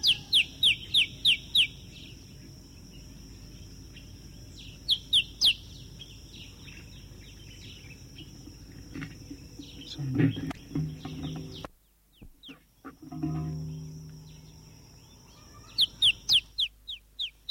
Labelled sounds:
Splendid Sunbird (Cinnyris coccinigastrus)
- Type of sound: song